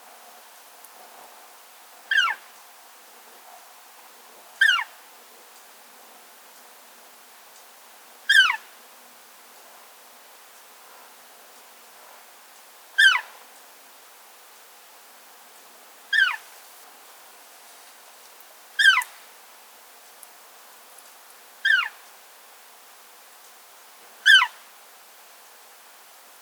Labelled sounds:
Northern Flicker (Colaptes auratus)
- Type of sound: song
- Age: adult
- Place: Maple Leaf, Seattle, King County, Washington, United States
- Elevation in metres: 100
- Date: 2020-11-19 08:27
- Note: Bird perched on top of a chimney, recorded from indoors through chimney